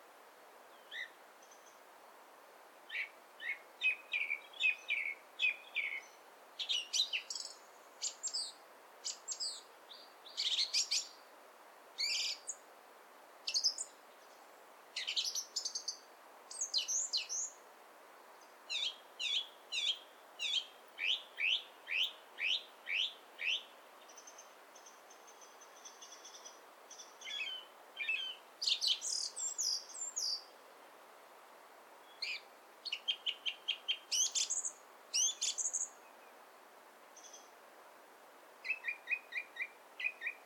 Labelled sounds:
Song Thrush (Turdus philomelos)
- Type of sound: song